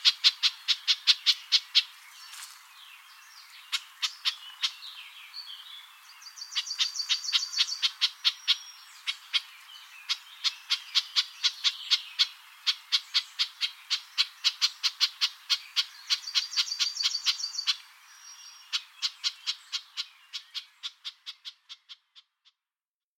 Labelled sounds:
Garden Warbler (Sylvia borin)
- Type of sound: alarm call